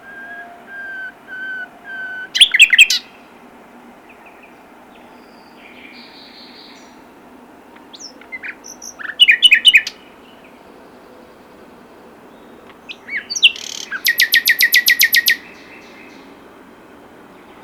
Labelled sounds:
Common Nightingale (Luscinia megarhynchos)
- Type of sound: song